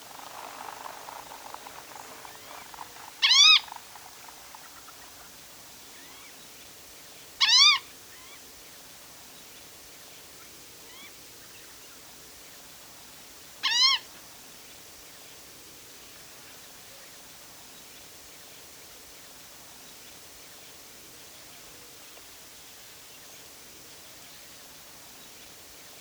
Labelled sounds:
Green-tailed Towhee (Pipilo chlorurus)